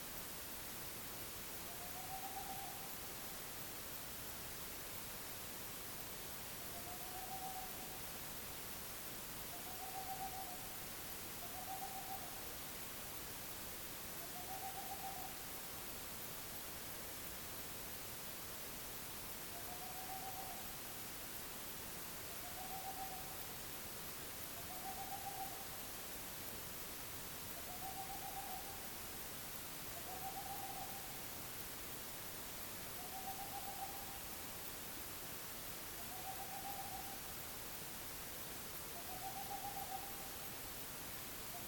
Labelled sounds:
Boreal Owl (Aegolius funereus)